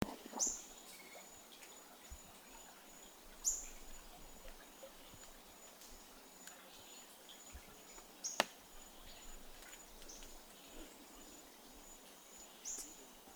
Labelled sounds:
Whiskered Myiobius (Myiobius barbatus)
- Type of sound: call
- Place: Conde, State of Bahia, Brazil
- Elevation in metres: 100
- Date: 2014-02-01 06:00